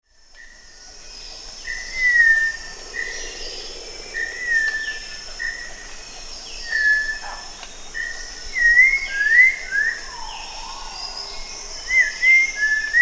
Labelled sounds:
Rufous-tailed Shama (Copsychus pyrropygus)
- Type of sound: song
- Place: Danum Valley, Sabah, Borneo, Malaysia
- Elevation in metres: 300